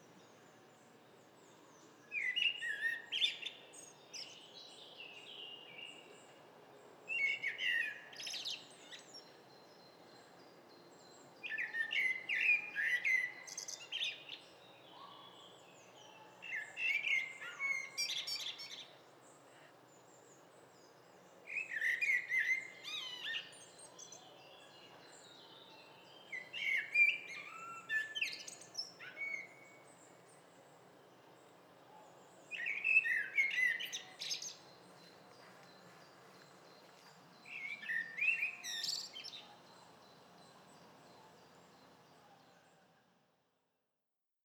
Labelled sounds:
Common Blackbird (Turdus merula)
- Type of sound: song